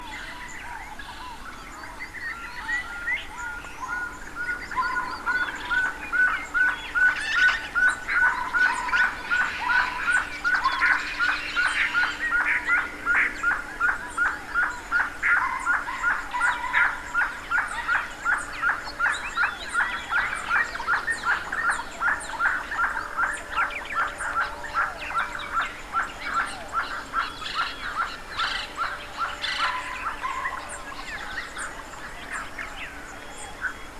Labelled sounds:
Two-banded Puffbird (Hypnelus bicinctus)
- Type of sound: song
- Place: Peninsula de Araya, Sucre, Venezuela
- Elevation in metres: 0
- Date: 2003-07-28 07:15
- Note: ID certainty 100%. (Archiv. tape 172 side B track 24 seq. C)